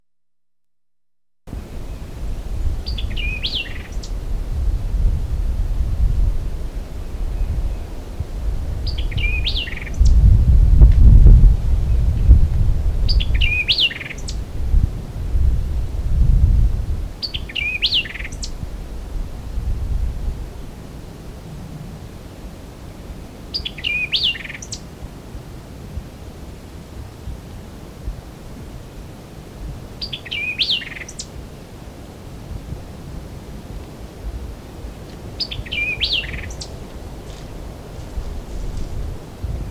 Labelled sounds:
White-eyed Vireo (Vireo griseus)
- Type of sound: song
- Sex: male
- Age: adult
- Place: Kountze, Hardin County, Texas, United States
- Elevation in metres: 30
- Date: 1999-03-17 08:00